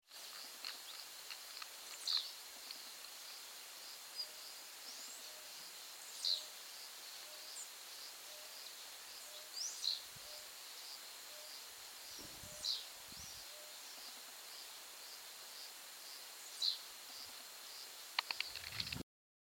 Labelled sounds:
Blue-black Grassquit (Volatinia jacarina)
- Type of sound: song
- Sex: male
- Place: Belo Oriente, Minas Gerais, Brazil
- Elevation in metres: 260
- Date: 2014-03-17 15:00